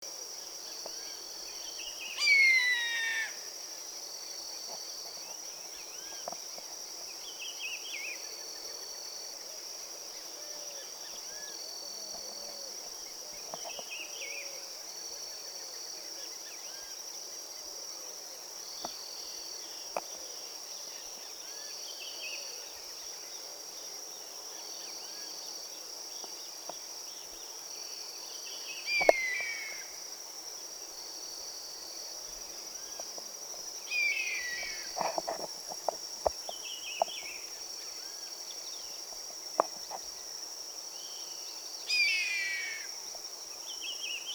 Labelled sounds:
Savanna Hawk (Buteogallus meridionalis)
- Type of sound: alarm call
- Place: Água Clara, Mato Grosso do Sul, Brazil
- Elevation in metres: 320
- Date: 2013-11-06 07:00
- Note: FCF0844 - Fonoteca Casa da Floresta